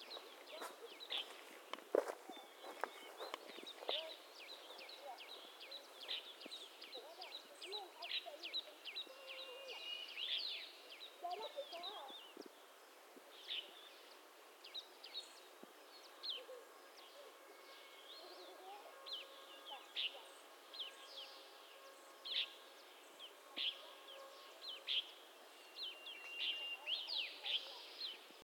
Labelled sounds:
Brown-flanked Bush Warbler (Horornis fortipes)